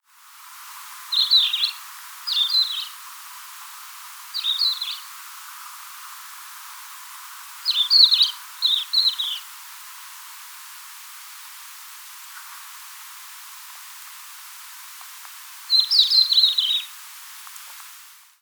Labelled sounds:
Crested Lark (Galerida cristata)
- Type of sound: song
- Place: Santa Maria (near Tavira), Tavira, Faro, Portugal
- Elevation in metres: 0
- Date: 2019-10-20 11:50
- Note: Recorder: Huawei P8 Lite 2017 Recorded by RecForge II Editing: Audacity (High-pass filter 1000Hz/6dB, sound normalized to -3dB)